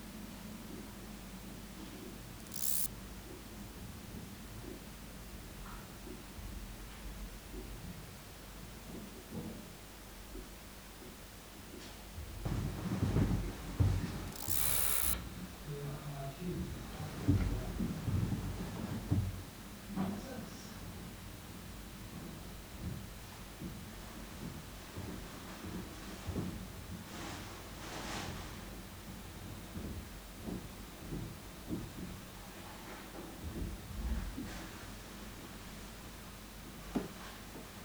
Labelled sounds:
Ctenodecticus ramburi
- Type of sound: calling song